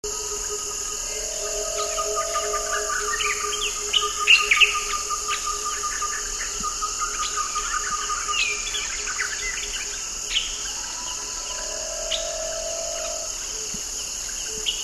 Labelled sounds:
Yellow-spotted Barbet (Buccanodon duchaillui)
- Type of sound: song
- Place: Mabira Forest, Uganda
- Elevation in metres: 1285
- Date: 2015-09-05 08:48